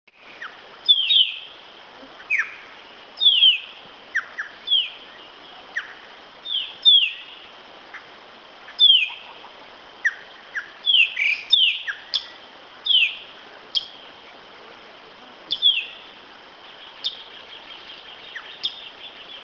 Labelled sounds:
Chopi Blackbird (Gnorimopsar chopi)
- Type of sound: song
- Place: Guarani de Goiás, Guarani de Goiás, Goiás, Brazil
- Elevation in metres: 605
- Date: 2014-08-20 17:30